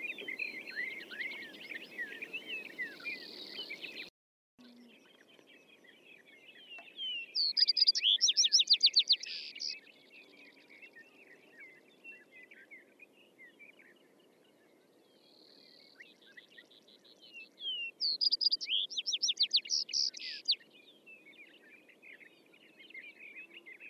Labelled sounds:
Vesper Sparrow (Pooecetes gramineus)
- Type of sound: song